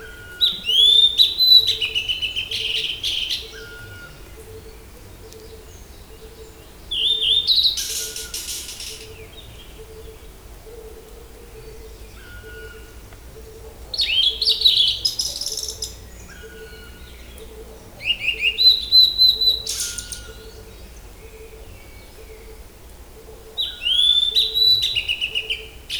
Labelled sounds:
Blue-and-white Flycatcher (Cyanoptila cyanomelana)
- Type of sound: song